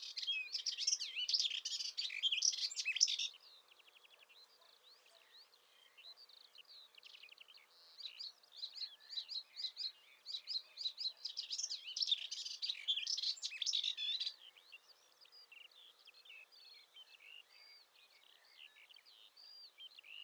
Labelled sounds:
Melodious Warbler (Hippolais polyglotta)
- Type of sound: song